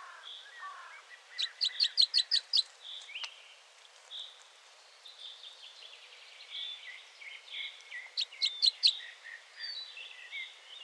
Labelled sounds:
Meadow Pipit (Anthus pratensis)